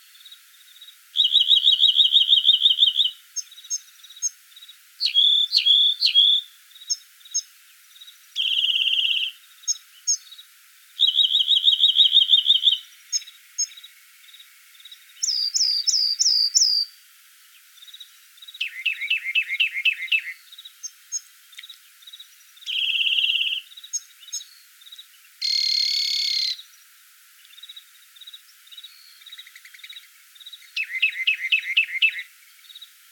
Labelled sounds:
Rock Wren (Salpinctes obsoletus)
- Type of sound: song